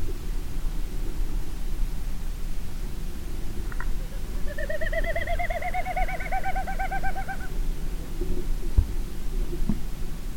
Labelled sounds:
Wilson's Snipe (Gallinago delicata)
- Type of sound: song